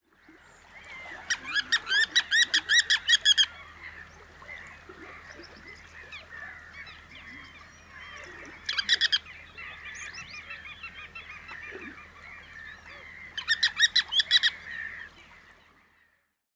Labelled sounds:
Ruddy Turnstone (Arenaria interpres)
- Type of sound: song
- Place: Lövöbådan, Västerbottens län, Sweden
- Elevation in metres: 0
- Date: 2020-05-09 06:30